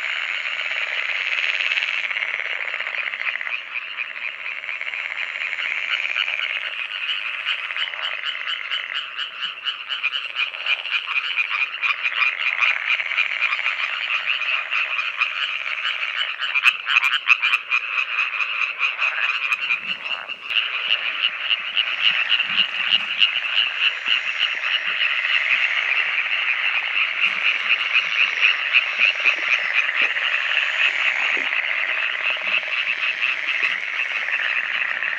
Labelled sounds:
Pool Frog (Pelophylax lessonae)
- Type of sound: advertisement call